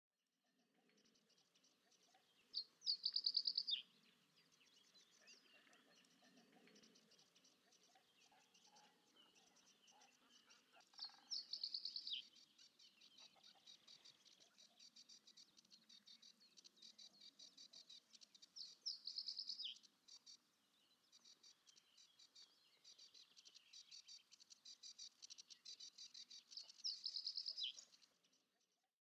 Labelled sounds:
Common Reed Bunting (Emberiza schoeniclus)
- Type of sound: song
- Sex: male
- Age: adult
- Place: Arrondissement de Sarrebourg-Château-Salins (near Tarquimpol), Moselle, Grand Est, France
- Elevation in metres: 220
- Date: 2023-04-08 11:30